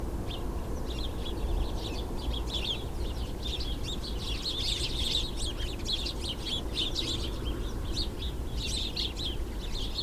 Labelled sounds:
House Sparrow (Passer domesticus)
- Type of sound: call
- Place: Wetland (near Asten), Asten, Noord-Brabant, Netherlands
- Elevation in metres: 30
- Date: 2021-08-25 06:58